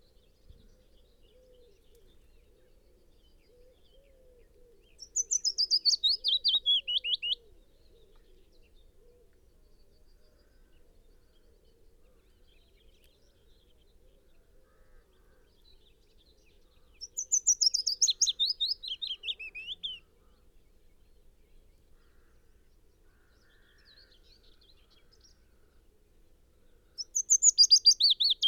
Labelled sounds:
Willow Warbler (Phylloscopus trochilus)
- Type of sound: song